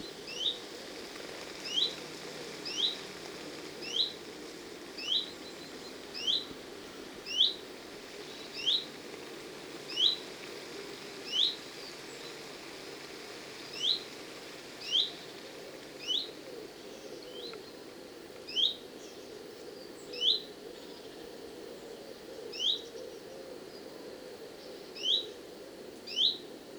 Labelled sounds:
Western Bonelli's Warbler (Phylloscopus bonelli)
- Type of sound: call
- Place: Arrondissement de Gap (near Chorges), Hautes-Alpes, Provence-Alpes-Côte d'Azur, France
- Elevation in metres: 1000
- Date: 2022-07-22 11:00